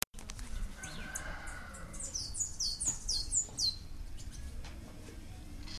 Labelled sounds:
Blue-and-yellow Tanager (Rauenia bonariensis)
- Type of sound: call
- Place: Urubamba, Cuzco, Peru
- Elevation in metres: 2885